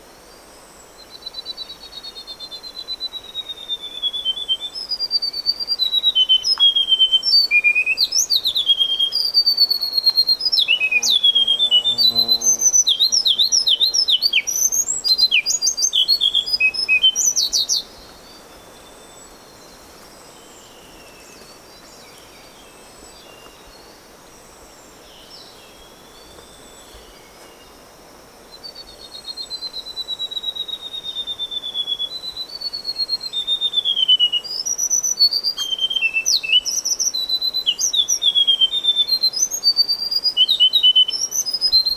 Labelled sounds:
White-browed Shortwing (Brachypteryx montana)
- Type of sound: song
- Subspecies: mindanensis
- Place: Mount Kitanglad, Mindanao, Philippines
- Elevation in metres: 1300
- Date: 2014-03-24 08:20